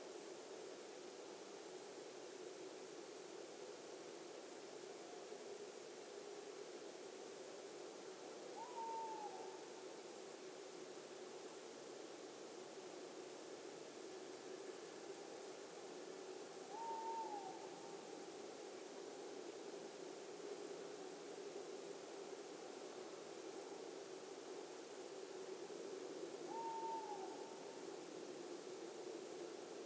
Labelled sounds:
Tawny Owl (Strix aluco)
- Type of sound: song